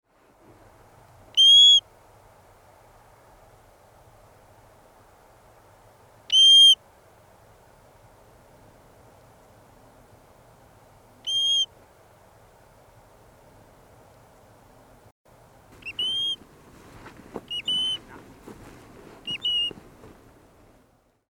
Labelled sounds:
Pacific Golden Plover (Pluvialis fulva)
- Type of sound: call
- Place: Trevozhnaya, Golden Ridge, Anadyrsky District, Chukotka Autonomous Okrug, Russian Federation
- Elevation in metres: 190
- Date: 2017-06-14 09:30